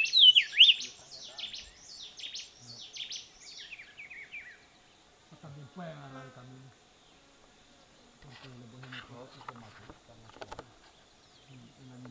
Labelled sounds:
Cabanis's Wren (Cantorchilus modestus)
- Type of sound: song